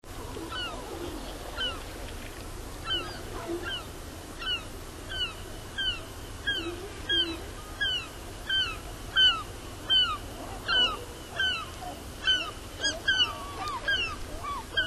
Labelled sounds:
Glaucous-winged Gull (Larus glaucescens)
- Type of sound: call
- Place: Rocky Point Bird Observatory, Metchosin, Vancouver Island, BC, Canada
- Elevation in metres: 0
- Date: 2011-08-22 06:30